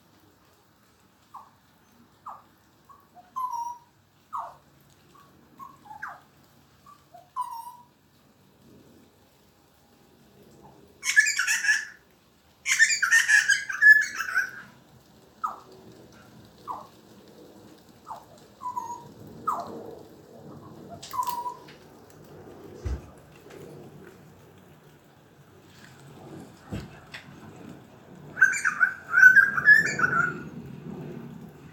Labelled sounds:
Grey Butcherbird (Cracticus torquatus)